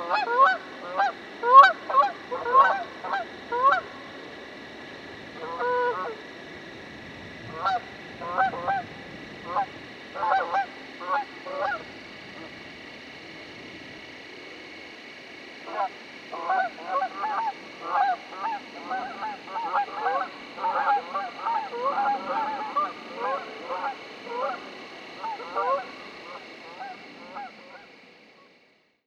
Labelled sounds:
Canada Goose (Branta canadensis)
- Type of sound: flight call